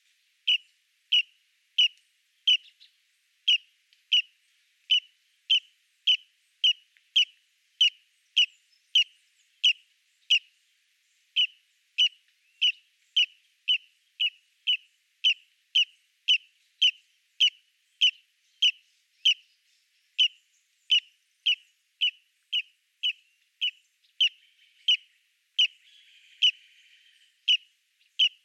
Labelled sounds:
Broad-billed Tody (Todus subulatus)
- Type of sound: song
- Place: Rabo de Gato, Independencia, Dominican Republic
- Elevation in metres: 400
- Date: 2016-03-16 08:30